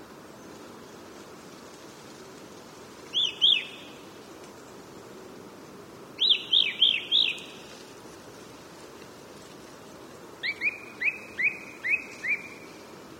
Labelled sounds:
Song Thrush (Turdus philomelos)
- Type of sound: song